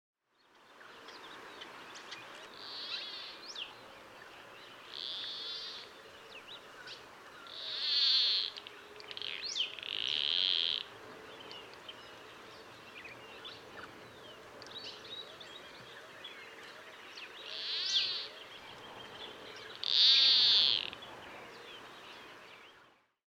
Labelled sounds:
White-tipped Plantcutter (Phytotoma rutila)
- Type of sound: call
- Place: North-east of La Para, Mar Chiquita, Córdoba, Argentina
- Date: 2013-10-28 17:00